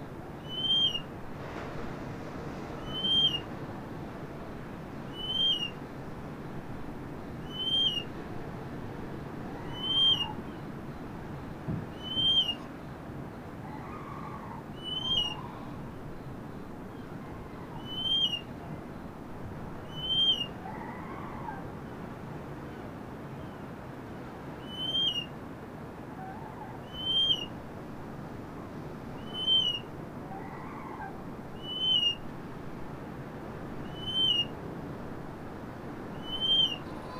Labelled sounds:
Black-bellied Storm Petrel (Fregetta tropica)
- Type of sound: song